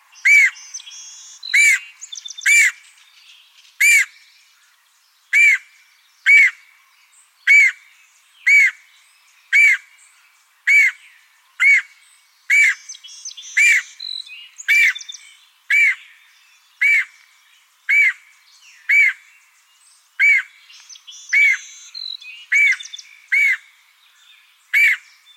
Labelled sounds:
Red-headed Woodpecker (Melanerpes erythrocephalus)
- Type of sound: call
- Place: Richfield (near Coloma), Adams County, Wisconsin, United States
- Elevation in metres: 320
- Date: 2016-07-03 08:30